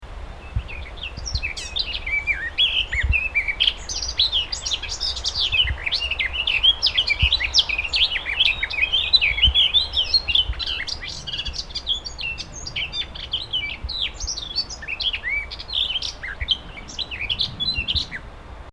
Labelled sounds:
Garden Warbler (Sylvia borin)
- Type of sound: song
- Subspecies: borin
- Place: AM France Villar d'arêne
- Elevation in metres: 1000
- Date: 2007-05-21 9:00